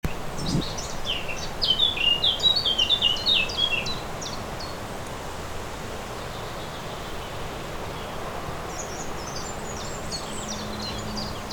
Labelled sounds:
Eurasian Blackcap (Sylvia atricapilla)
- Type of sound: song
- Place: Tailly, Côte-d'Or, Bourgogne Franche-Comté, France
- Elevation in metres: 200
- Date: 2017-06-18 07:30
- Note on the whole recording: Mature tree around small lake. I'm looking for the id of the bird that sings starting at 1 second, then again at 25 and 38 seconds. It is very melodious and clear like a Common Blackbird, but not at all polyphonic like a blackbird. Any help would be appreciated. Thanks Gary